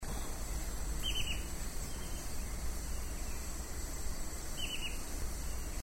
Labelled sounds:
Streak-headed White-eye (Heleia squamiceps)
- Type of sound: call
- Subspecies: squamiceps
- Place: Sulawesi: nr Molino, Lompobattang Mts, Indonesia
- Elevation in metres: 980
- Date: 2011-08-27 10:45
- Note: seen calling (low in scrub at forest edge)